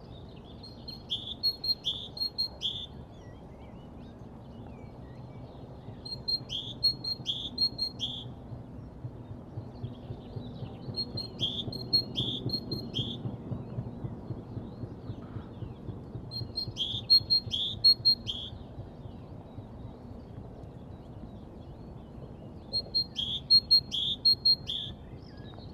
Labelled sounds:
Great Tit (Parus major)
- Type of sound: song
- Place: Mykolaivs'kyi district, Lviv Oblast, Ukraine
- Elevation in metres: 240
- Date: 2023-06-08 19:00